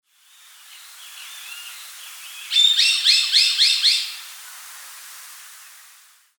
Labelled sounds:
Scimitar-billed Woodcreeper (Drymornis bridgesii)
- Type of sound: song
- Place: Villa General Belgrano, Cordoba, Argentina
- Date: 2002-01-12